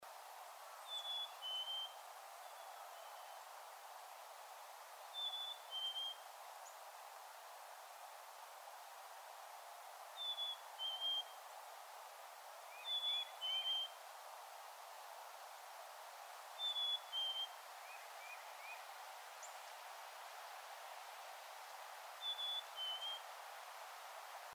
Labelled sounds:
Black-capped Chickadee (Poecile atricapillus)
- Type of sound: song
- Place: Bald Mountain Park, South RA, Oakland County, MI, United States
- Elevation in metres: 280
- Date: 2016-02-28 09:00